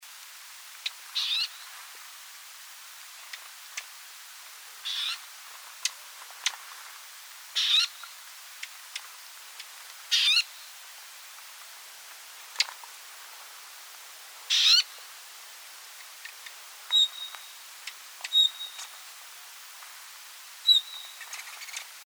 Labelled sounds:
Palestine Sunbird (Cinnyris osea)
- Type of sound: call, duet, song
- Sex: female, male
- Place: Atek Canyon, Be'er Sheva, South District, Israel
- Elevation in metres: 360
- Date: 2023-01-09 11:00